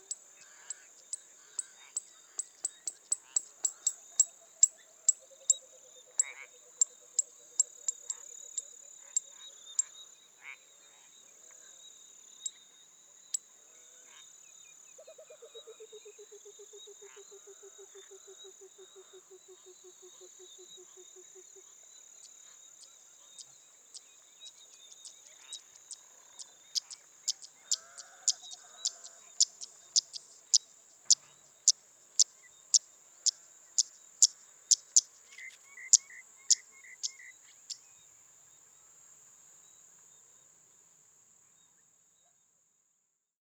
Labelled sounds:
Madagascar Cisticola (Cisticola cherina)
- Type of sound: song